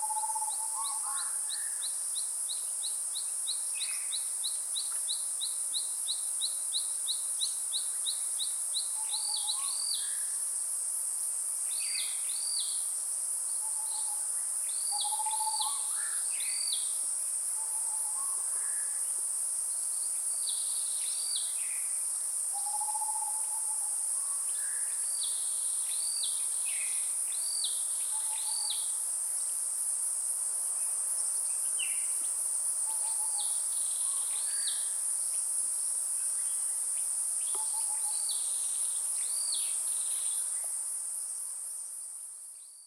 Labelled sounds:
White-browed Scimitar Babbler (Pomatorhinus schisticeps)